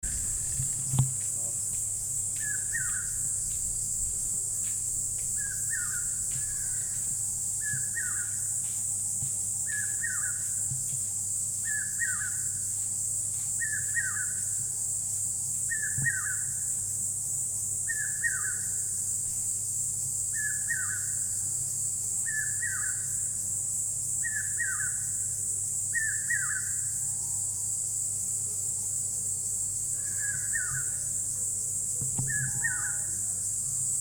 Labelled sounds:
Common Hawk-Cuckoo (Hierococcyx varius)
- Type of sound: song
- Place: Singinawa Jungle Lodge, outskirts of Kanha Tiger Reserve, near Baihar, Balaghat, Madhya Pradesh, India
- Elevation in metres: 550
- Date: 2017-05-07 17:30
- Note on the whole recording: The bird was singing from the top of a tall tree, not visible from where the recording was done. The call had already started before the start of the recording. This is the mating season, so probably a call to attract a mate and/or proclaim a territory